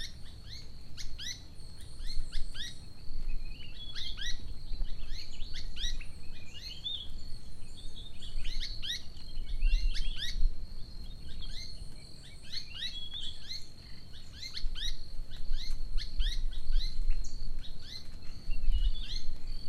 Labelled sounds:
Azara's Spinetail (Synallaxis azarae)
- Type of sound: song